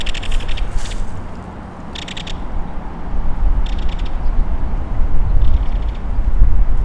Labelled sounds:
Belted Kingfisher (Megaceryle alcyon)
- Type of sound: call
- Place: Poudre Trail - Riverbend Ponds, Fort Collins, Larimer Cty., Colorado, United States
- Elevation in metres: 1495
- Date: 2012-04-19 10:02
- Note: typical rattle call in flight. some wind, handling noise